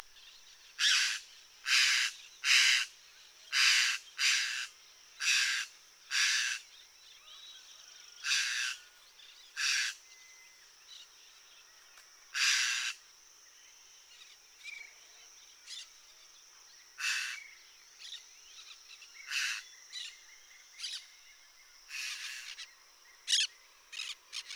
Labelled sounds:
White-throated Magpie-Jay (Calocitta formosa)
- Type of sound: call
- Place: Benito Juarez Park (near San Pedro Huamelula), San Pedro Huamelula, Oaxaca, Mexico
- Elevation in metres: 80
- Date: 2013-07-31 15:04